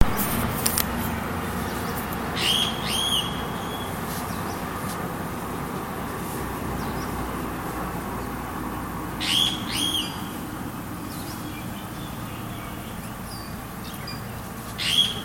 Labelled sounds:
Slaty-headed Parakeet (Psittacula himalayana)
- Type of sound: song
- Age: adult
- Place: Humhama, Kashmir, India
- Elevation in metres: 1595
- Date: 2015-11-02 07:23